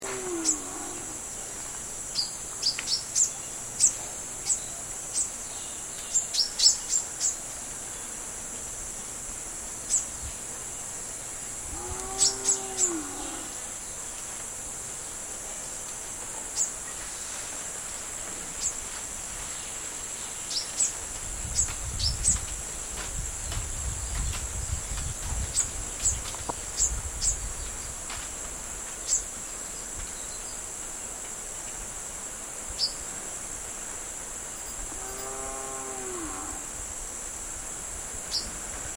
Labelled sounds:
Metallic-winged Sunbird (Aethopyga pulcherrima)
- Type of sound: call
- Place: Mindanao; Zamboanga, Pasonanca Watershed Reserve, Cabonegro, Philippines
- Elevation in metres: 650
- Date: 2009-12-09
- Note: Previously published on AVoCet as AV10876. Certainty: 100%. ID determined by: not specifically indicated; recordist normally sees birds recorded and indicates if any question. GPS: estimate from Google Earth